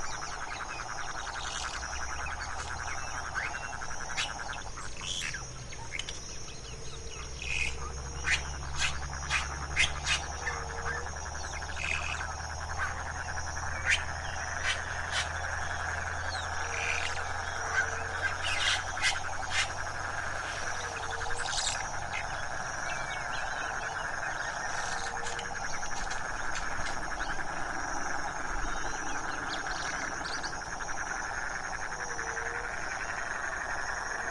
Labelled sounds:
Greater Ani (Crotophaga major)
- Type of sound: chorus